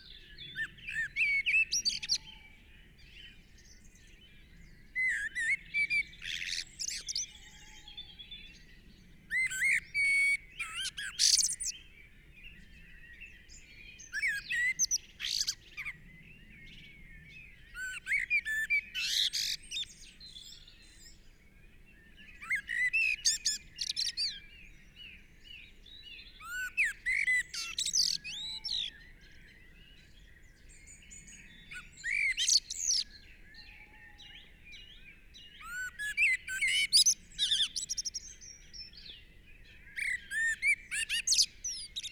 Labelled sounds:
Common Blackbird (Turdus merula)
- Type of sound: song